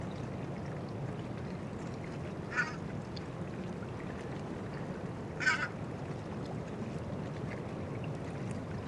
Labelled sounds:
Pink-footed Goose (Anser brachyrhynchus)
- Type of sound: nocturnal flight call
- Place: Derrynafinnia, County Cork, Ireland
- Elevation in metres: 0
- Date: 2022-10-19 00:00